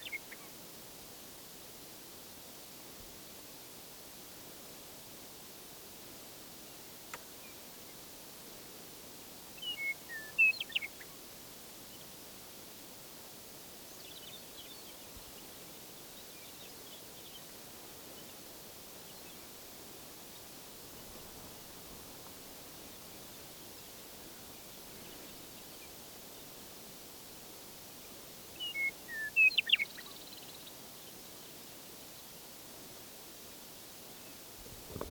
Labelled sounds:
Western Meadowlark (Sturnella neglecta)